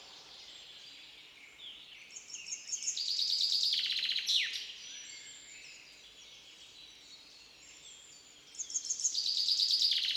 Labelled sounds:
Common Chaffinch (Fringilla coelebs)
- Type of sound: song